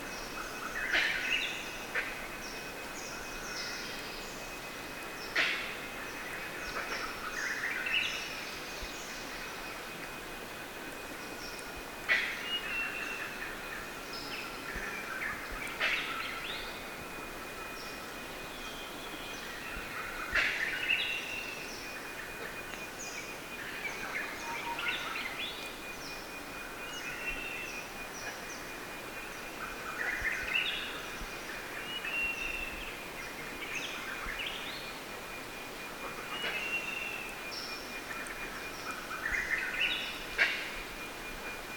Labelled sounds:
White-thighed Hornbill (Bycanistes albotibialis)
- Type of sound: call
- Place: Budongo forest, Royal Mile, Bujenje (near Masindi), Masindi, Western Region, Uganda
- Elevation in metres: 1100
- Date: 2018-07-25 00:00